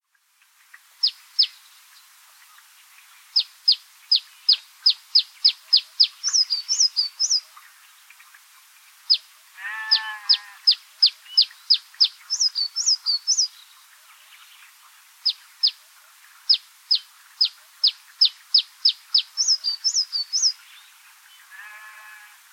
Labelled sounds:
Malachite Sunbird (Nectarinia famosa)
- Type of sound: song
- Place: Camdeboo Conservancy near Graaff Reinet, Eastern Cape, South Africa
- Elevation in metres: 800
- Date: 2017-09-13 06:28
- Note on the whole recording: Calling from the top of a shrub early in the morning